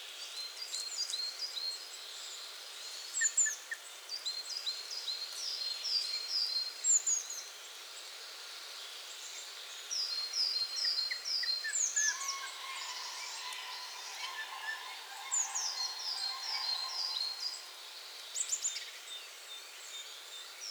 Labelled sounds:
Grey-headed Woodpecker (Picus canus)
- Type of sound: alarm call